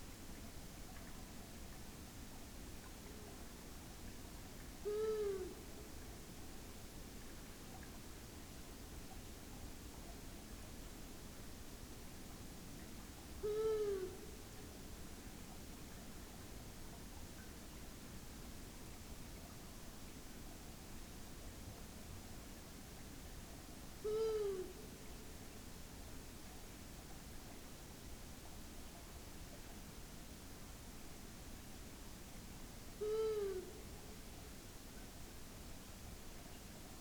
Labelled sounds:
Long-eared Owl (Asio otus)
- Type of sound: song